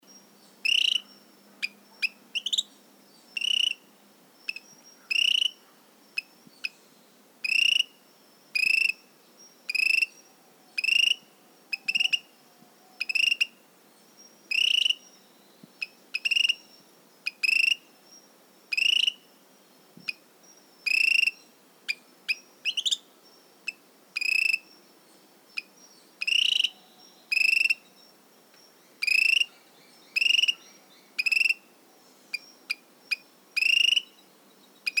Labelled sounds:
Eared Pygmy Tyrant (Myiornis auricularis)
- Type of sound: call
- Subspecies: auricularis
- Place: n of Garuva, Sta Catarina, Brazil
- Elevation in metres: 30
- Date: 2008-08-08 17:17